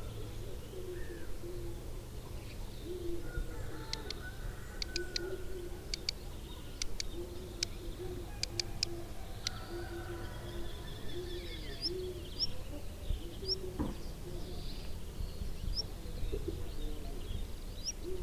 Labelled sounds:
Black Redstart (Phoenicurus ochruros)